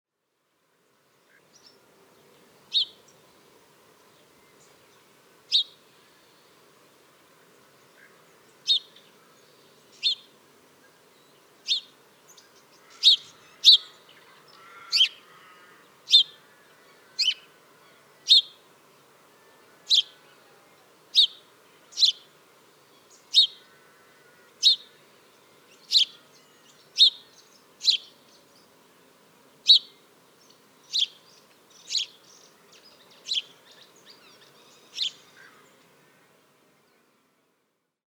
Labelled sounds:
House Sparrow (Passer domesticus)
- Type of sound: call
- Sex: male
- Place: East Devonport, Latrobe Council, Tasmania, Australia
- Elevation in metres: 50
- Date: 2019-10-06 07:30